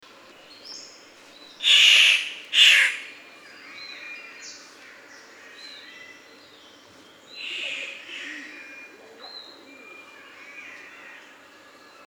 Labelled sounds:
Victoria's Riflebird (Ptiloris victoriae)
- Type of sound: call
- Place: Lake Eacham, Atherton Tableland Qld, Australia
- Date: 2011-12-25 06:43
- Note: Call from a female